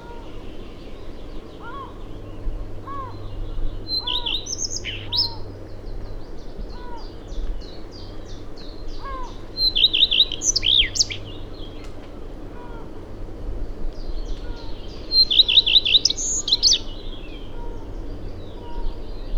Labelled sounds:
Common Redstart (Phoenicurus phoenicurus)
- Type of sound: song